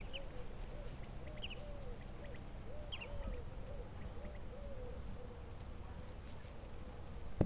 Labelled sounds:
Lesser Yellowlegs (Tringa flavipes)
- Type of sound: call
- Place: Paul da Pedreira do Cabo Da Praia, Praia da Vitória, Azores, Portugal
- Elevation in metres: 0
- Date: 2022-09-04 17:21